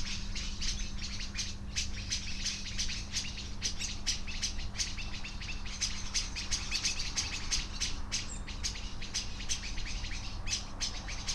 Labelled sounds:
Common Blackbird (Turdus merula)